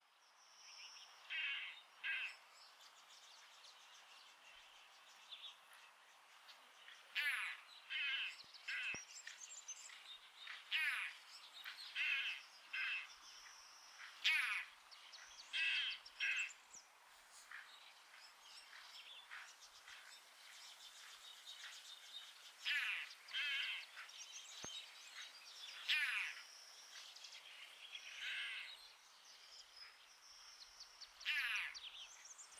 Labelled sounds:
Broad-billed Roller (Eurystomus glaucurus)
- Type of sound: call
- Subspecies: afer
- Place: Lac Rose, Rufisque, Senegal
- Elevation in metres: 0
- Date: 2015-08-10 13:00
- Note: Two birds together, only one seen calling